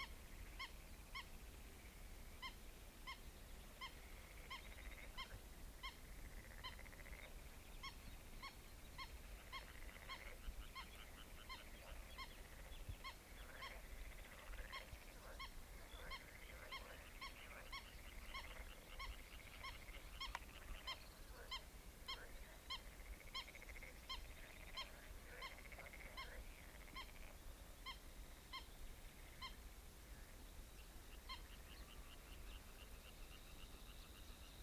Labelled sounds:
Black-winged Stilt (Himantopus himantopus)
- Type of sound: call